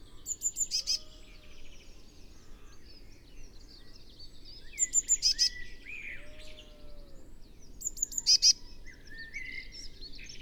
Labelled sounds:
Eurasian Blue Tit (Cyanistes caeruleus)
- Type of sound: call